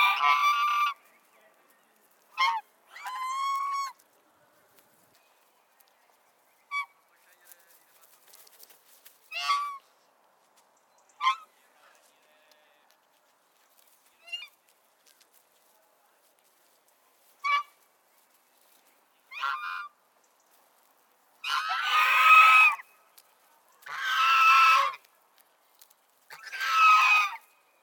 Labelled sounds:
Swan Goose (Anser cygnoides)
- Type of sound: alarm call